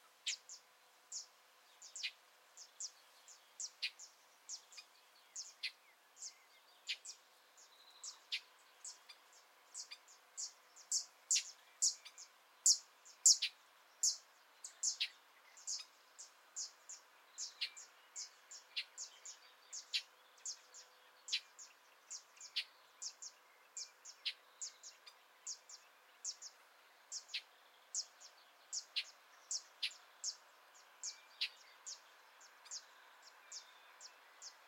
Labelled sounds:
Black-headed Weaver (Ploceus melanocephalus)